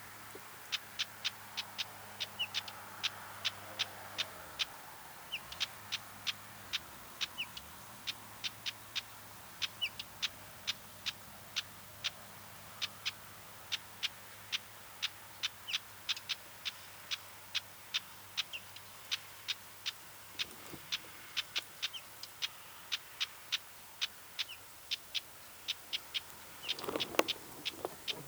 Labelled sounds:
Booted Warbler (Iduna caligata)